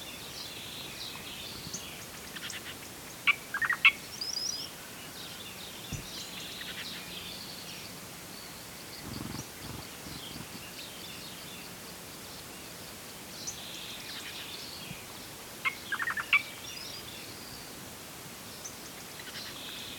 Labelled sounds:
Patagonian Mockingbird (Mimus patagonicus)
- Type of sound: song